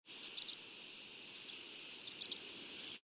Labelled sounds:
European Rock Pipit (Anthus petrosus)
- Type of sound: call
- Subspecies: littoralis
- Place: Hel, Puck County, Pomeranian Voivodeship, Poland
- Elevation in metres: 0
- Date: 2018-10-06 14:00
- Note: third type of call/"v" type - analogical to "v"type Meadow Pipit XC345753